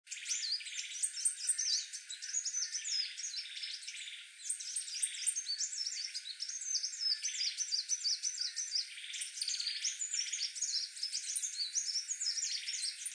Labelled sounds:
Ruby-cheeked Sunbird (Chalcoparia singalensis)
- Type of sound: song
- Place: Ban Krang, Kaengkrachan NP, Thailand
- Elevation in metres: 320
- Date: 2018-04-11 07:30